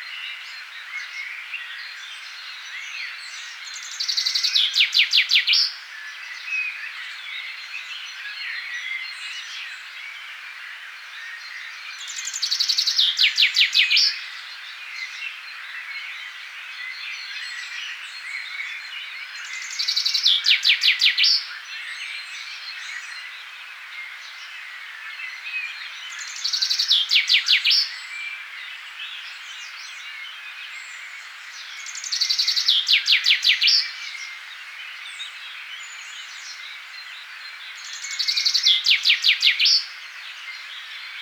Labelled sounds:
Common Chaffinch (Fringilla coelebs)
- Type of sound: song